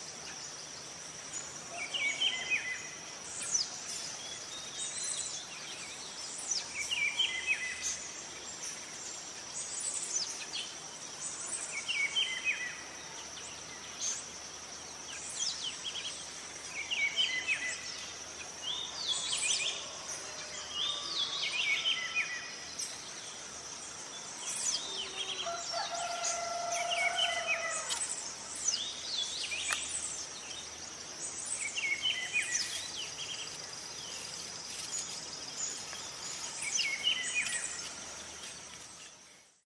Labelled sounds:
Rufous-browed Peppershrike (Cyclarhis gujanensis)
- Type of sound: song